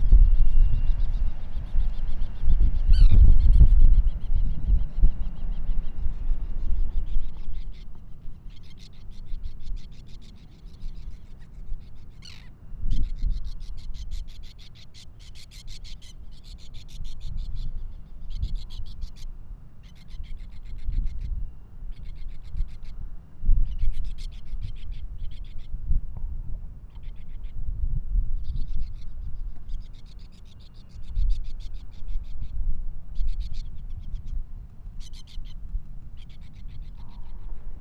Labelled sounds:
South American Tern (Sterna hirundinacea)
- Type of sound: begging call, call
- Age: adult, juvenile
- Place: Ecuasal Mar Bravo, Santa Elena, Ecuador
- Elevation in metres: 0
- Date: 2023-07-31 15:30
- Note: One adult provisioning a begging juvenile on the ground. Brackish lagoons inside a salt-evaporating artificial wetland